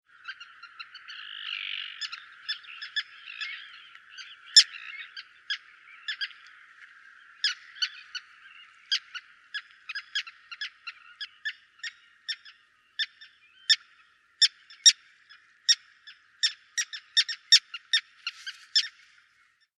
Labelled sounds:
Common Tern (Sterna hirundo)
- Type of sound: call
- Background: (Achtergrond: Grote Stern)
- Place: Voorhaven Zeebrugge, West-Vlaanderen, Belgium
- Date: 2007-05-20 09:40